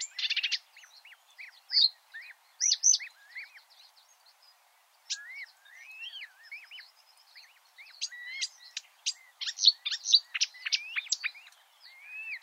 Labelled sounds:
Marsh Warbler (Acrocephalus palustris)
- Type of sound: song